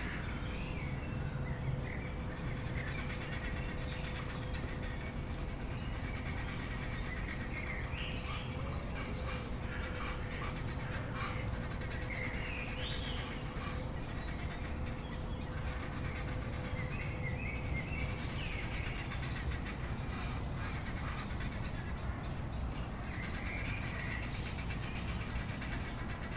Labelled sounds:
Grey Heron (Ardea cinerea)